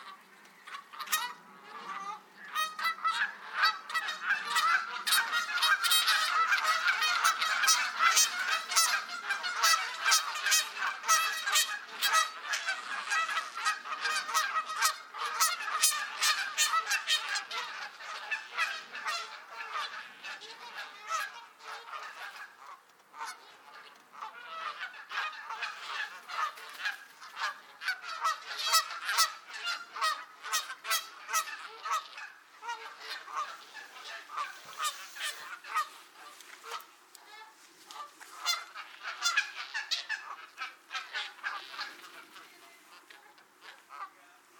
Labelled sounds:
Canada Goose (Branta canadensis)
- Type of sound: call
- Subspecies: moffitti
- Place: Loveland, Larimer County, Colorado, United States
- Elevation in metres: 1500
- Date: 2016-03-13 11:30
- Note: Suburban park duck-feeding area (North Lake Park). Recording high-pass filtered to remove background noise from passing airplane. Sounds from multiple birds in a flock of about 20 agitated large resident Canada Geese. These birds are thought to have integrated genetically with introduced "maxima" subspecies